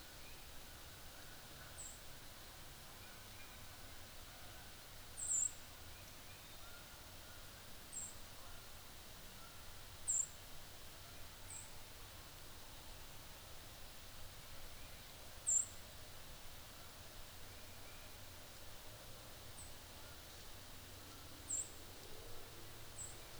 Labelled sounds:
White-throated Sparrow (Zonotrichia albicollis)
- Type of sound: flight call